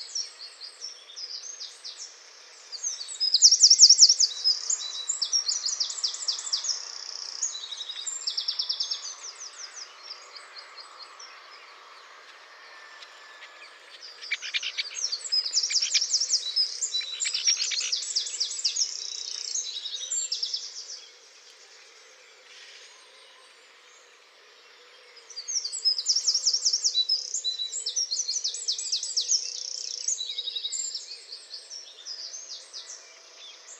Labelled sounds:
Marsh Warbler (Acrocephalus palustris)